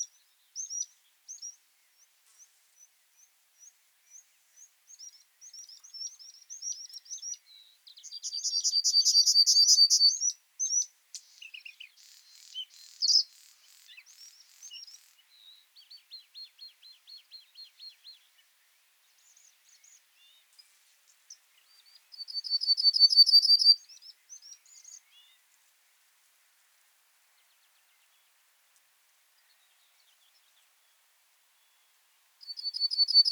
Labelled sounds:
Yellowhammer (Emberiza citrinella)
- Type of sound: song